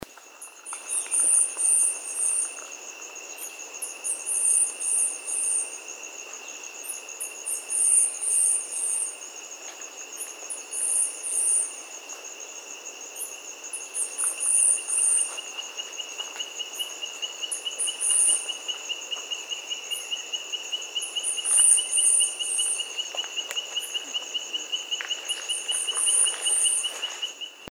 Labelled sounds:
Pectoral Sparrow (Arremon taciturnus)
- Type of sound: song
- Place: Brownsberg, Suriname
- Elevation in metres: 460
- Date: 2011-03-16 10:05
- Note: Response to playback from bird <3m in dense vine tangle beside road in understory of tall terra firme forest